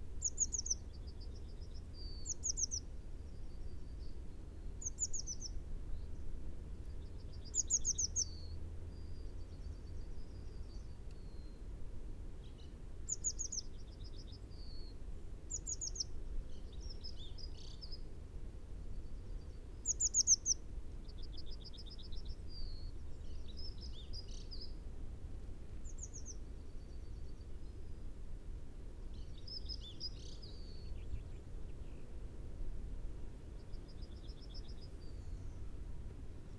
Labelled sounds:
Eurasian Blue Tit (Cyanistes caeruleus)
- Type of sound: call